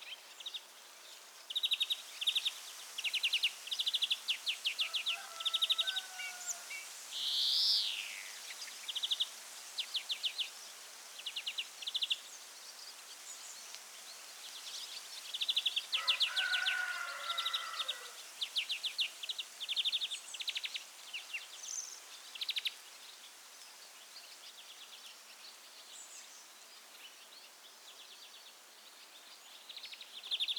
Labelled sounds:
European Greenfinch (Chloris chloris)
- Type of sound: song